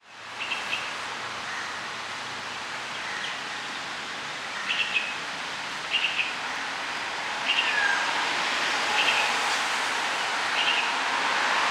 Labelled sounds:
Yellow-vented Bulbul (Pycnonotus goiavier)
- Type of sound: call
- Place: Mandai T15, Singapore
- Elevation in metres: 20
- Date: 2023-01-29 6:59